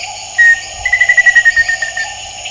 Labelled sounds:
Black-faced Antthrush (Formicarius analis)
- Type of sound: song
- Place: Cocha Cashu Biological Station, Manu National Park, Peru
- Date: 2001-09-21
- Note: single loudsong. Habitat: Evergreen lowland forest, Flood plain forest. Ref: CC10A413